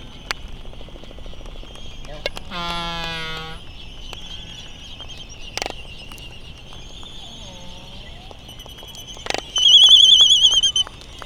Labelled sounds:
Laysan Albatross (Phoebastria immutabilis)